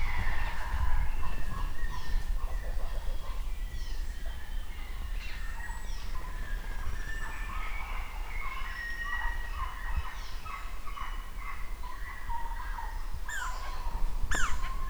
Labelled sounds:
Chestnut-colored Woodpecker (Celeus castaneus)
- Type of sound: call
- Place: Chan Chich lodge, Belize
- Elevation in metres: 140
- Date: 2019-03-07 10:39